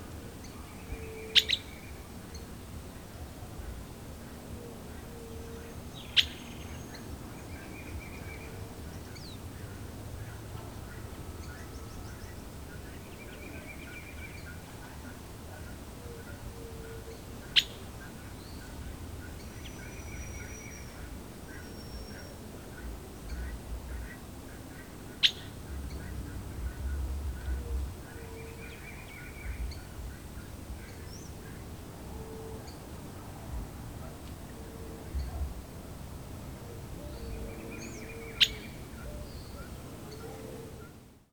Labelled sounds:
Streaked Flycatcher (Myiodynastes maculatus)
- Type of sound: call